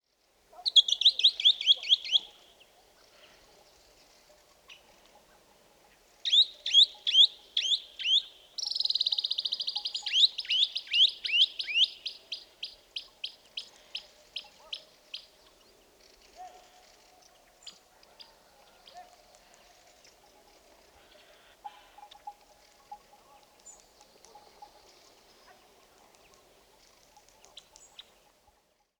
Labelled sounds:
Western Rock Nuthatch (Sitta neumayer)
- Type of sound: song
- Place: Sanlica köyü, Mersin, Turkey
- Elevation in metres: 900
- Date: 2020-12-18 09:40
- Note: High-pass filtered (500Hz, 6dB). r-05 + pro-mini